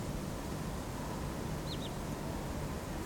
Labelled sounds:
Wood Sandpiper (Tringa glareola)
- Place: Moeskroen, Henegouwen, Waals Gewest, Belgium
- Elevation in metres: 40
- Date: 2020-08-16 02:00